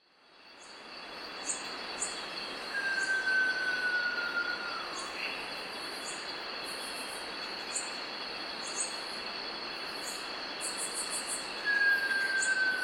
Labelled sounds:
Javan Frogmouth (Batrachostomus javensis)
- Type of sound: song
- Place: Gunung Halimun NP, West Java, Indonesia
- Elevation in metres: 1300
- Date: 2015-02-18 23:00
- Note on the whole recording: Typical descending whistles